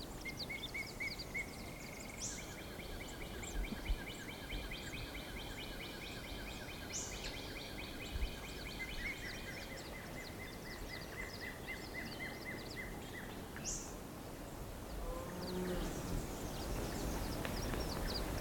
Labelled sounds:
Smoky Bush Tyrant (Myiotheretes fumigatus)